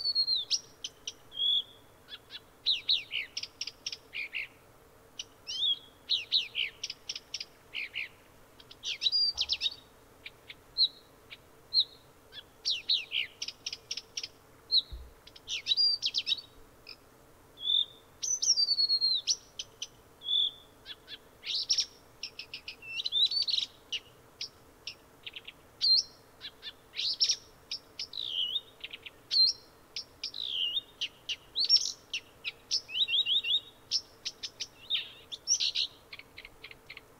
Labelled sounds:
Blyth's Reed Warbler (Acrocephalus dumetorum)